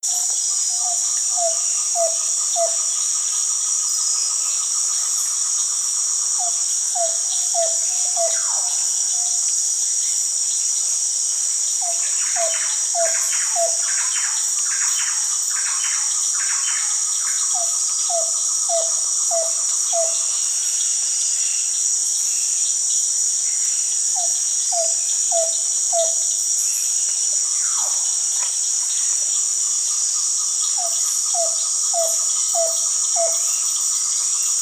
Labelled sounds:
White-lored Antpitta (Hylopezus fulviventris)
- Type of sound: song
- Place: Sani Lodge, Sucumbíos, Ecuador
- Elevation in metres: 240
- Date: 2019-05-20 17:00